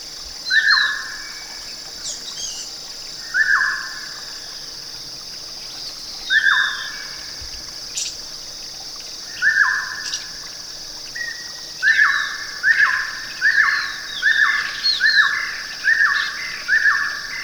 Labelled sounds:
Grey-sided Scimitar Babbler (Erythrogenys swinhoei)